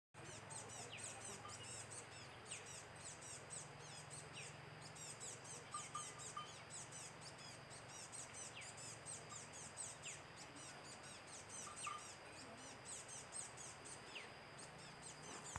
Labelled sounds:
Red-backed Mannikin (Spermestes nigriceps)
- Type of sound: begging call, song
- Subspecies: nigriceps
- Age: adult, juvenile
- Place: Osoit, oloitoktok, Kenya
- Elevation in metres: 1400
- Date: 2020-02-03 12:10
- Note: birds seen near a cultivated fields